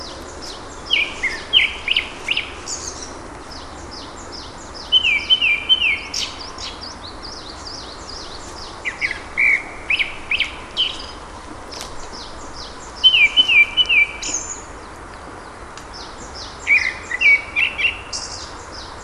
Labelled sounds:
Grey-backed Thrush (Turdus hortulorum)
- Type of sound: song
- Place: Wolpyeong-dong area, West Daejeon, South Korea
- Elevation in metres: 80
- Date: 2014-04-22 08:30